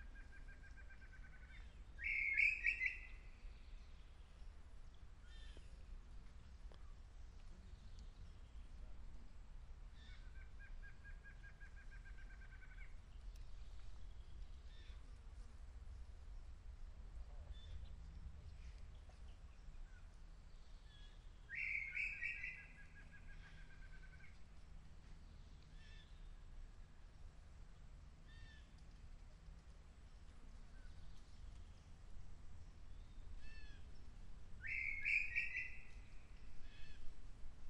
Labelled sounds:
Brown Tinamou (Crypturellus obsoletus)
- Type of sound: song